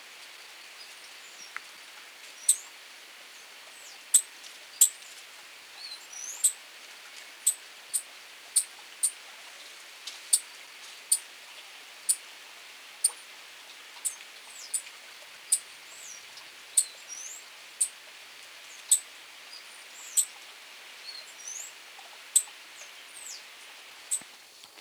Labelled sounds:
Pale-naped Brushfinch (Atlapetes pallidinucha)